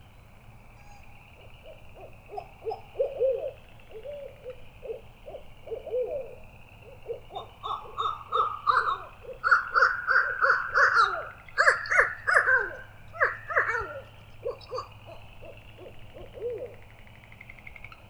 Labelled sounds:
Barred Owl (Strix varia)
- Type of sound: duet
- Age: adult
- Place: Chapel Hill, Orange County, North Carolina, United States
- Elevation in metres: 70
- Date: 2024-01-30 21:00